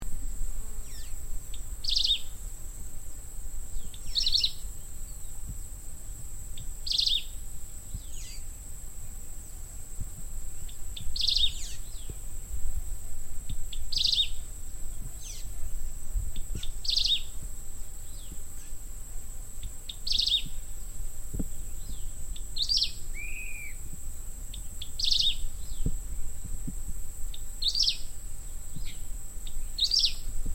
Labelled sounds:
Wedge-tailed Grass Finch (Emberizoides herbicola)
- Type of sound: song
- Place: Maracay, Pereira, Risaralda, Colombia
- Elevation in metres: 1100
- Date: 2018-09-20 12:30